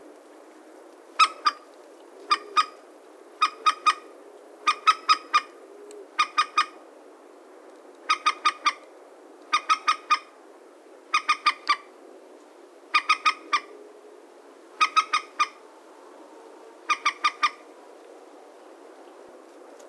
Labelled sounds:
Common Moorhen (Gallinula chloropus)
- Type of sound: call
- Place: Pasenow, Mecklenburg-Strelitz., Germany
- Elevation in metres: 60
- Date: 2011-06-29 01:30
- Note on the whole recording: Calls can be mistaken with other species like Coot or even Water rail